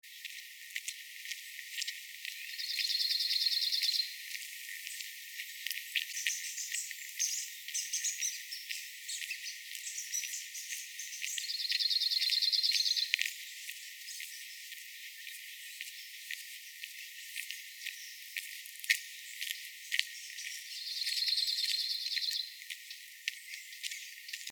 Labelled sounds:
Cirl Bunting (Emberiza cirlus)
- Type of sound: song
- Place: Kiten, Primorsko, Burgas, Bulgaria
- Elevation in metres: 10
- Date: 2016-07-14 08:30